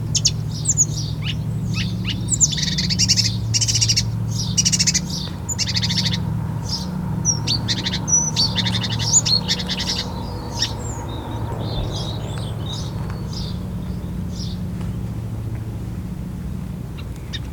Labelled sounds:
Marsh Warbler (Acrocephalus palustris)
- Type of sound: song